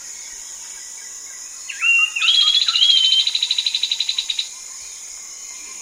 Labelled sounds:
Grey-headed Babbler (Stachyris poliocephala)
- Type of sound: call, song
- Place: Borneo Rainforest Lodge, Danum Valley, Sabah, Borneo, Malaysia
- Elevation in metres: 170
- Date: 2015-11-13 09:30